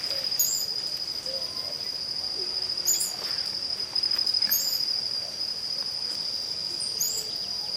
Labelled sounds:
Variegated Flycatcher (Empidonomus varius)
- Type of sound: call
- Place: Reserva do Setor Sítio de Recreio Caraíbas-Goiânia, Goiás, Brazil
- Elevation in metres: 750
- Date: 2022-03-01 7:25